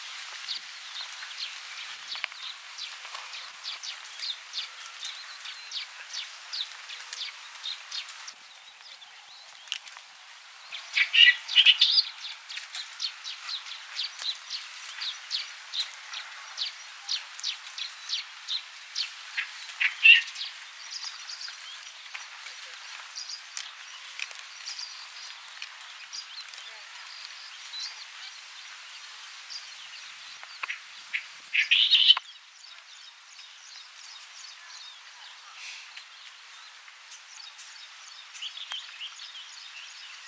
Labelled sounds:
Clamorous Reed Warbler (Acrocephalus stentoreus)
- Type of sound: call